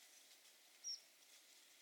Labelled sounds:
Tree Pipit (Anthus trivialis)
- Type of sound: flight call
- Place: Coulaines, Sarthe, Pays de la Loire, France
- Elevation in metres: 50
- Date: 2020-08-11 03:30